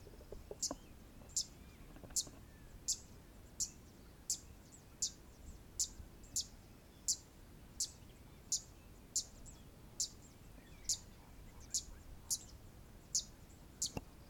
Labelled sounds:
Zitting Cisticola (Cisticola juncidis)
- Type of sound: call
- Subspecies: juncidis
- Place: Vila Franca de Xira, Vila Franca de Xira, Lisbon, Portugal
- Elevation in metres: 0
- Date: 2023-12-30 11:30